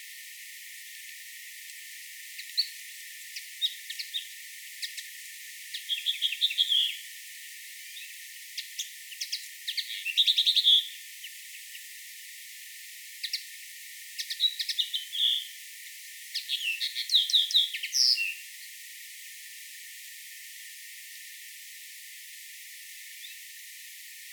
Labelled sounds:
Common Linnet (Linaria cannabina)
- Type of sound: song